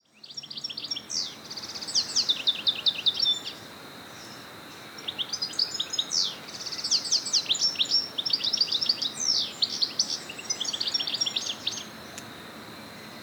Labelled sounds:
European Goldfinch (Carduelis carduelis)
- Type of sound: song
- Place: Ribeira da Assêca - Ponte São Domingos, Tavira, Faro, Portugal
- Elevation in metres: 10
- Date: 2022-03-16 17:06